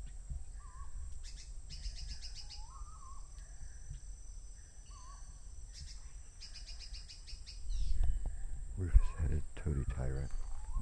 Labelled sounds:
Tawny-faced Gnatwren (Microbates cinereiventris)
- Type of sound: call